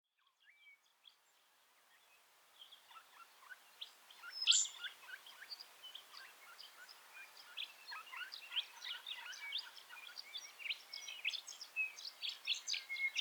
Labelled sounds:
Rufous Songlark (Cincloramphus mathewsi)
- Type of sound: song
- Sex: male
- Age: adult
- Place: Robertstown, The Regional Council of Goyder, South Australia, Australia
- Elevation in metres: 360
- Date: 2022-10-08 06:50
- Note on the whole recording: Bird calling from side of road. Flying frequently between powerline and tree